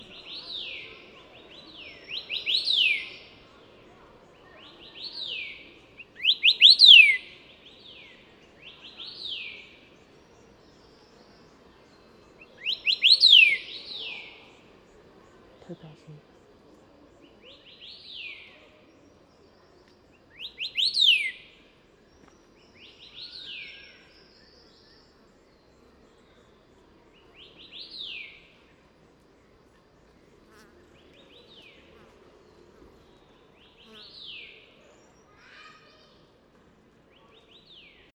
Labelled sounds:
White-eared Sibia (Heterophasia auricularis)
- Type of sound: song
- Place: Taiwan, Nantou County, Taiwan Province
- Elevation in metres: 1400
- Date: 2020-07-19 10:00